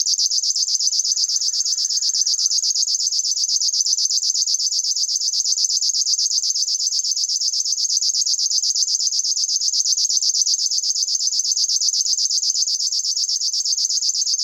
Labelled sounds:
River Warbler (Locustella fluviatilis)
- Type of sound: song